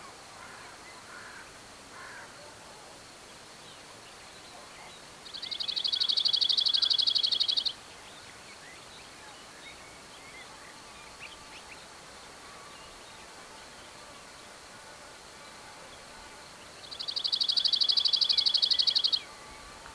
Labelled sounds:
Cirl Bunting (Emberiza cirlus)
- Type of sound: song